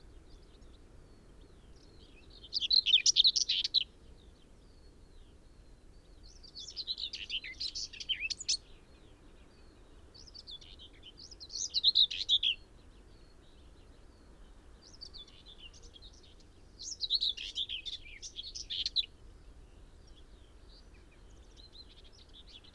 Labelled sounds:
Common Whitethroat (Curruca communis)
- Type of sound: song
- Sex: male
- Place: Ryedale District (near Helperthorpe), North Yorkshire, England, United Kingdom
- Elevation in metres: 80
- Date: 2014-05-07 07:35